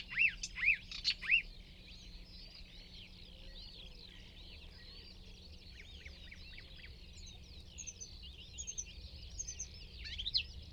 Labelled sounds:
Marsh Warbler (Acrocephalus palustris)
- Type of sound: song